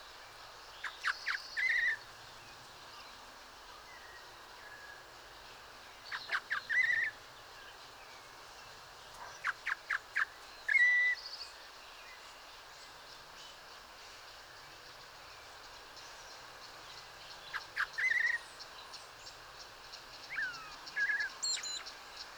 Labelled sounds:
Rufous-backed Thrush (Turdus rufopalliatus)
- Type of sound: call
- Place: Botanical Garden UNAM, Mexico
- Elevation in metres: 2300
- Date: 2018-06-06 10:00
- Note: wildtronics Mono Amplified Tascam DR 05 aufilter